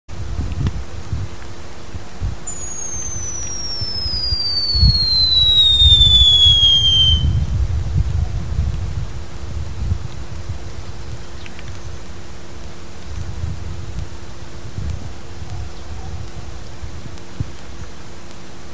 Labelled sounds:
Sharpbill (Oxyruncus cristatus)
- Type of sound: song
- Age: adult
- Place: Boa Nova humid area, Bahia, Brazil
- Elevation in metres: 750
- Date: 2006-09-02 07:30